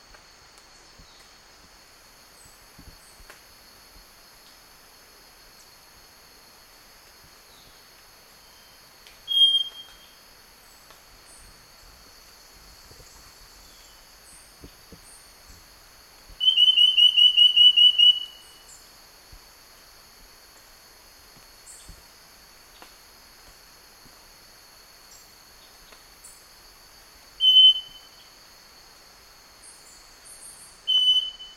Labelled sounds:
Wing-banded Wren (Microcerculus bambla)
- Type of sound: song